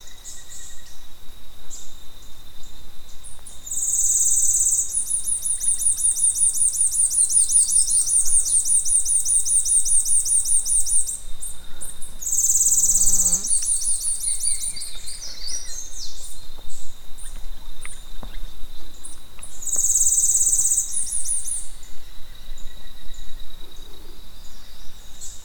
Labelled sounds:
Temminck's Seedeater (Sporophila falcirostris)
- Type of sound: song
- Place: Parque Nacional Iguazú. RN 101., Argentina
- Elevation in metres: 260
- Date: 2021-06-11 09:00